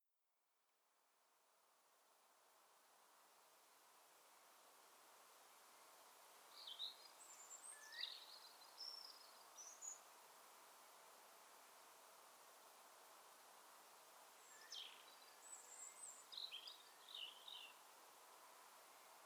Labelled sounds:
Eurasian Curlew (Numenius arquata)
- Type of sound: flight call
- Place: Arnhem, Arnhem, Gelderland, Netherlands
- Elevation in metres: 10
- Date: 2017-03-03 06:20
- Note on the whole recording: The repetitive sound halfway might be a loose feather in the wing